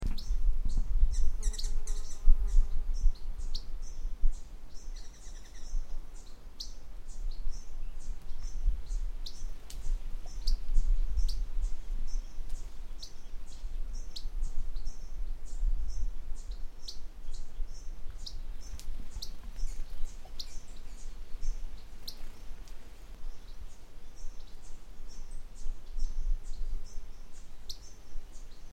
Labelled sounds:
Black-capped Flycatcher (Empidonax atriceps)
- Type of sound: call
- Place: Volcan Baru Summit Road, Panama
- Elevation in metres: 3000
- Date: 2010-12-17 11:50